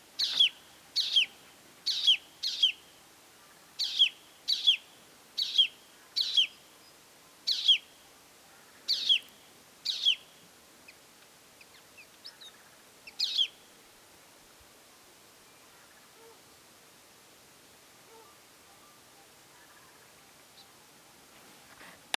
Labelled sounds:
Bronzy Sunbird (Nectarinia kilimensis)
- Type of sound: call
- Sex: male
- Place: Nyanga, Manicaland, Zimbabwe
- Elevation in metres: 2300
- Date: 2015-05-19 16:00
- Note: Calls given by a feeding male